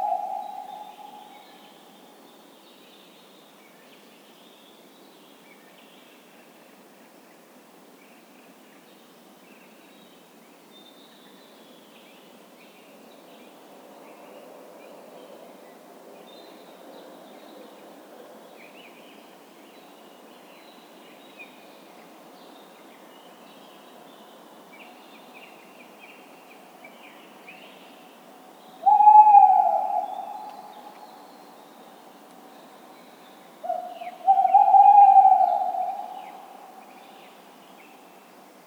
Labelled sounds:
Tawny Owl (Strix aluco)
- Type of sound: song